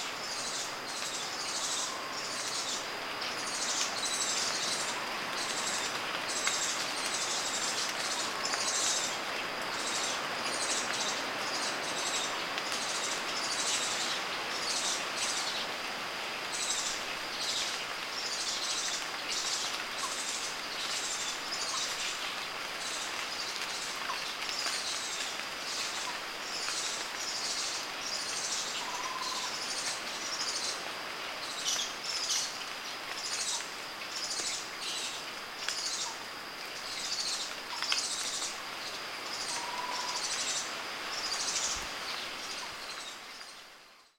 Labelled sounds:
Yunnan Fulvetta (Alcippe fratercula)
- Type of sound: call